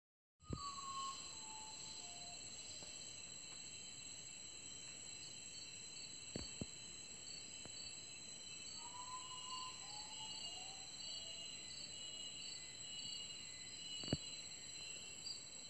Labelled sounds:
Common Potoo (Nyctibius griseus)
- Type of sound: song
- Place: El Paujil ProAves reserve, Colombia
- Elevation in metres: 240
- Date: 2016-07-22 06:00